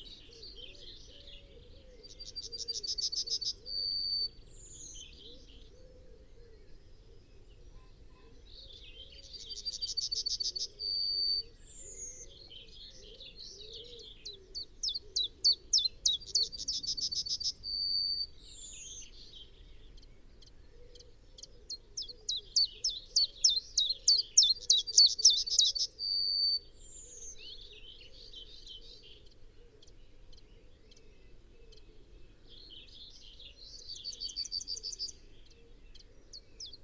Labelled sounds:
Common Chiffchaff (Phylloscopus collybita)
- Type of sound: call